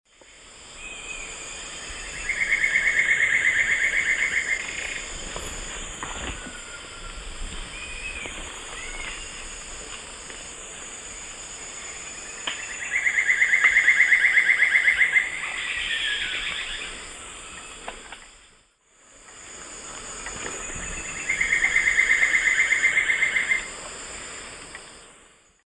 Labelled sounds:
Black-banded Woodcreeper (Dendrocolaptes picumnus)
- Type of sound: song
- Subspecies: validus
- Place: Orellana: 'Yuturi Lodge', s-bank Río Napo, Ecuador
- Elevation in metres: 220